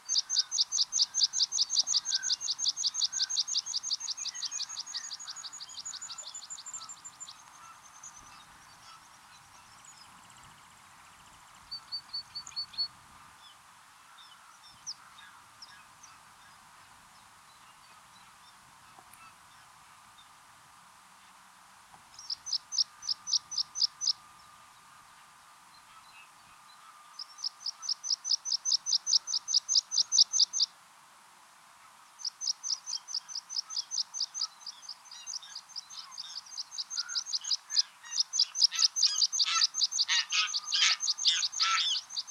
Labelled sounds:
Meadow Pipit (Anthus pratensis)
- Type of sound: song
- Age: adult
- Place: Brummen, Brummen, Gelderland, Netherlands
- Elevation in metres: 10
- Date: 2019-04-15 10:30